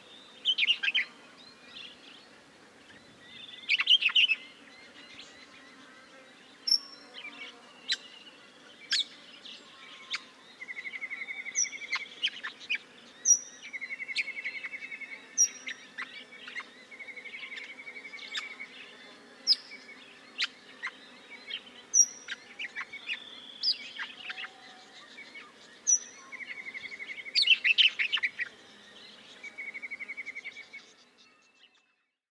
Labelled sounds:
Red-rumped Parrot (Psephotus haematonotus)